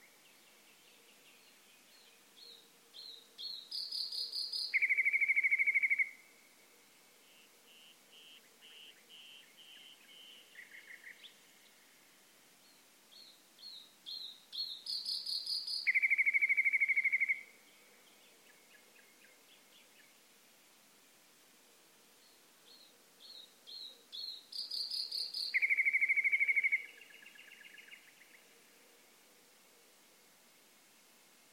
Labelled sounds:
Common Nightingale (Luscinia megarhynchos)
- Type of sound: song